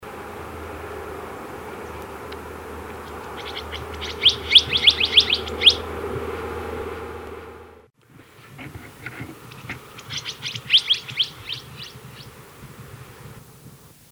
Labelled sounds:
Tit-like Dacnis (Xenodacnis parina)
- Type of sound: song
- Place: Azuay: Cajas Plateau, Ecuador
- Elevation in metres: 3900
- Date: 1997-01-29 11:05